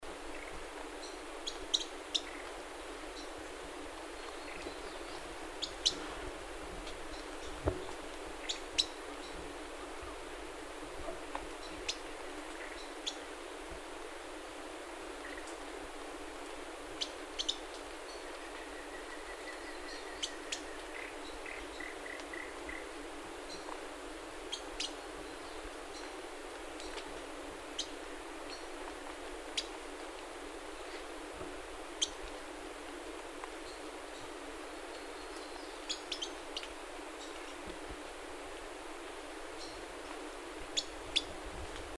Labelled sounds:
Mottle-cheeked Tyrannulet (Phylloscartes ventralis)
- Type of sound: song
- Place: Serra do Mar State Park. Curucutú, Brazil
- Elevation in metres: 800
- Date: 2012-07-19 07:00